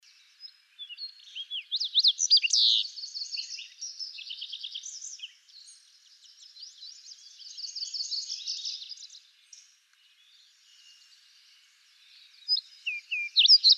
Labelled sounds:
Slate-colored Fox Sparrow (Passerella schistacea)
- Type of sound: song
- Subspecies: swarthi
- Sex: male
- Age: adult
- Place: Provo River Valley, Wasatch County, Utah, United States
- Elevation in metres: 2300
- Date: 2018-06-17 07:13
- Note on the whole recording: subspecies based on Behle publications, but it does not seem simple (schistacea type for certain); Soapstone Basin turnoff area; singing from an exposed perch on top of a willow in a beaver pond area